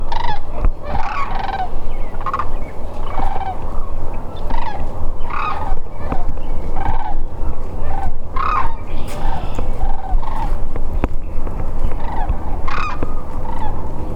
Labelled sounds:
Sandhill Crane (Antigone canadensis)
- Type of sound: call, song
- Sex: female, male
- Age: adult
- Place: Rowe Sanctuary (near Gibbon), Buffalo County, Nebraska, United States
- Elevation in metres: 650
- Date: 2022-03-16 10:30
- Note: Unmodified recording. Voices are male except for the last one, a higher-pitched shorter clearer note which is an adult female's call. Temp. 50's, sunny